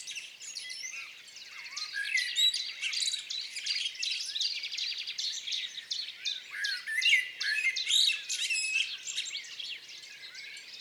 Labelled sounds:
Common Blackbird (Turdus merula)
- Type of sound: song